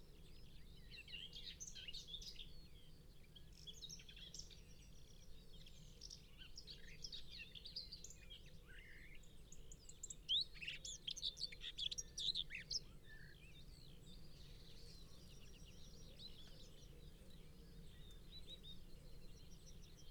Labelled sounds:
Common Whitethroat (Curruca communis)
- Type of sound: song